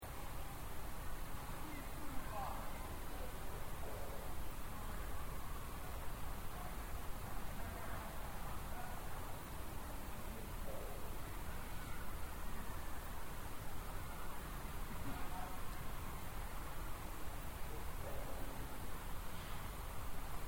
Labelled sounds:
Common Wood Pigeon (Columba palumbus)
- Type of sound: call?
- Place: Cromvliet, Rijswijk, ZH, Netherlands
- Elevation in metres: -3
- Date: 2009-07-10 21:00
- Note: five meters up in a small tree. same indiv as other rec from this locations and date. hard to record: very soft single calls